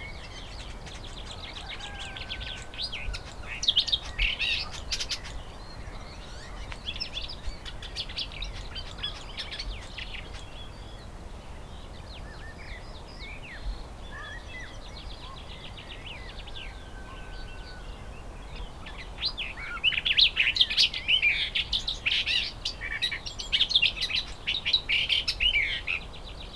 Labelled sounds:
Barred Warbler (Curruca nisoria)
- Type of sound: song